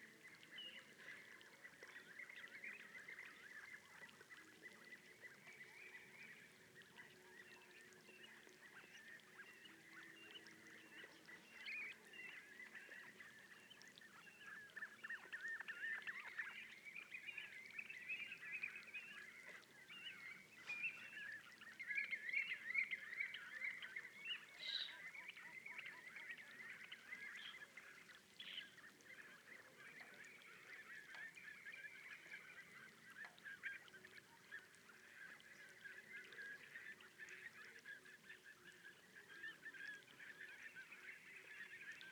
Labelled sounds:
Common Ringed Plover (Charadrius hiaticula)